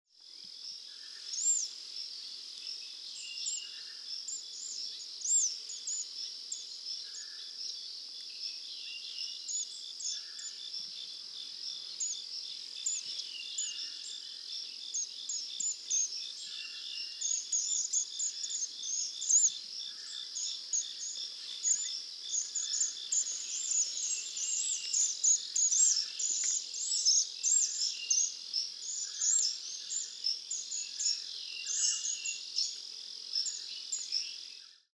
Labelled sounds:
Yellow-bellied Waxbill (Coccopygia quartinia)
- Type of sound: call
- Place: Entrance road Nyika NP, Malawi
- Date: 2017-12-12 08:00